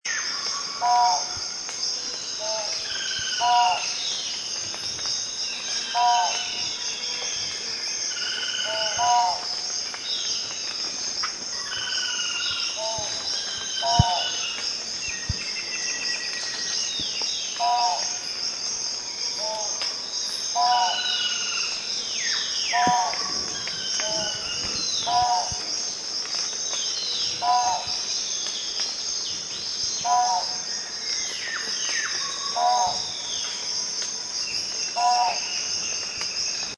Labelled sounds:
Broad-billed Motmot (Electron platyrhynchum)
- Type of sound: call
- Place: Novo Progresso, Pará, Brazil
- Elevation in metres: 100
- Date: 2008-08-28 07:30
- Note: in an igapo forest